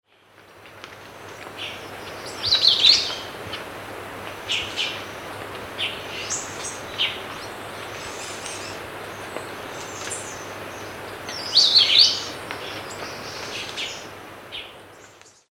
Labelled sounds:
Lesser Greenlet (Pachysylvia decurtata)
- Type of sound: song
- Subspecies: minor
- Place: AM Ecuador Pichincha: Río Guaycuyacu
- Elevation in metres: 600
- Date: 2002-07-22